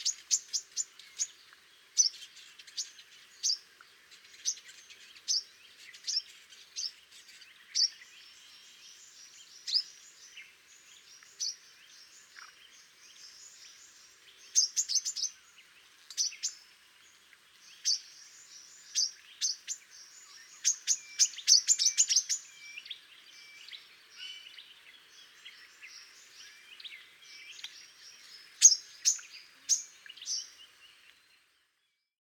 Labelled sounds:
Brown-throated Sunbird (Anthreptes malacensis)